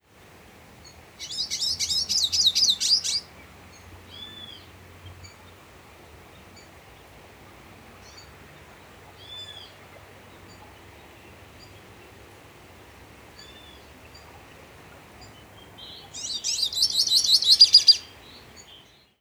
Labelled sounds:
Hooded Siskin (Spinus magellanicus)
- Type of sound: song
- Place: Sítio Cachoeira, Carrancas, State of Minas Gerais, Brazil
- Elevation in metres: 1100
- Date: 2022-09-05 06:45